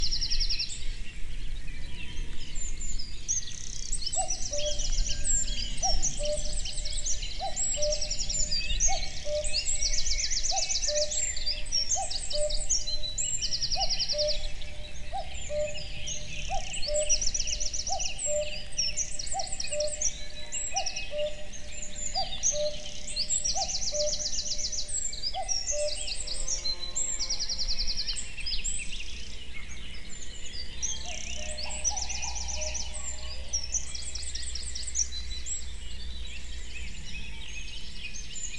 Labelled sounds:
Common Cuckoo (Cuculus canorus)
- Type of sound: call, song
- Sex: male
- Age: adult
- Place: Bishops Wood, near Chipnall, Shropshire/Staffordshire, England, United Kingdom
- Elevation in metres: 140
- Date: 2021-05-18 04:30
- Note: Male typical song and song variant and calls